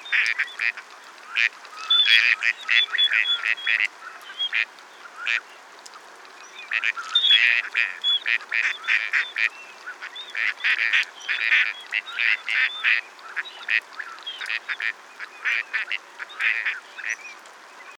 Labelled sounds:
Gadwall (Mareca strepera)
- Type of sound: call